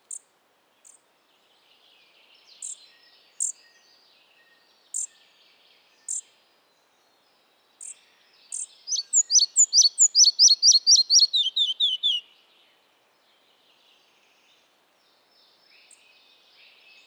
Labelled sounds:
Red-breasted Flycatcher (Ficedula parva)